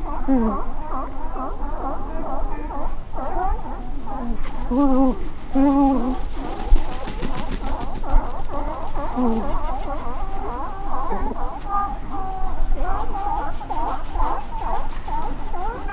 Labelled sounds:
Pelagic Cormorant (Urile pelagicus)
- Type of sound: call